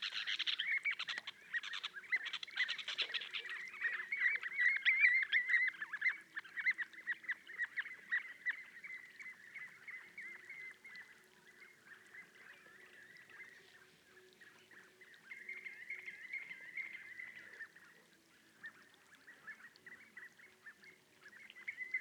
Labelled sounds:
Common Ringed Plover (Charadrius hiaticula)